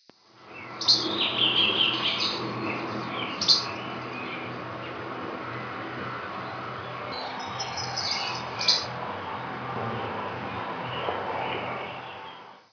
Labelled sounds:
Least Flycatcher (Empidonax minimus)
- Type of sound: song
- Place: Newton Reservoir, Newton, Cache County, United States
- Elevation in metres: 1500
- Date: 2014-06-06 18:13
- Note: Interval between second and third calls has been shortened. Vagrant, not expected in this area. Second county record, and about the 13th for the state. Recorded with a Nikon D90 digital SLR camera. eBird checklist